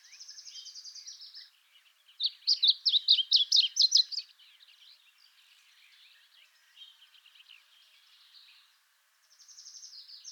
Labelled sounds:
Varied Bunting (Passerina versicolor)
- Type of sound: subsong